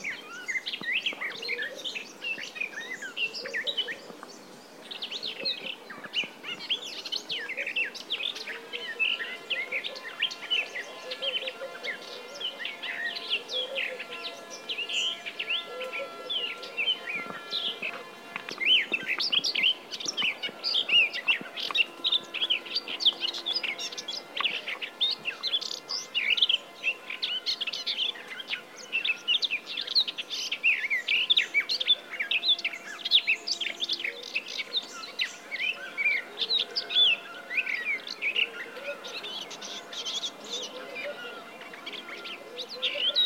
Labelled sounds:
Garden Warbler (Sylvia borin)
- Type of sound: song
- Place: Klerksdorp, Southern DC, North West, South Africa
- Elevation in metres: 1300
- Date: 2017-02-13 06:00
- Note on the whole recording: Background sounds bit reduced. Someone working with woodwork can be heard. In my established garden in La Hoff, Klerksdorp